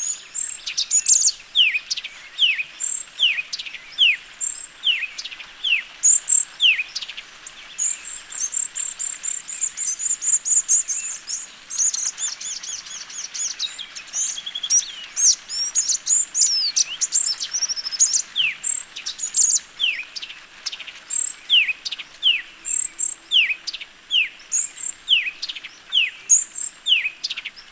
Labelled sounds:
Ochre-breasted Tanager (Chlorothraupis stolzmanni)
- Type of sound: dawn song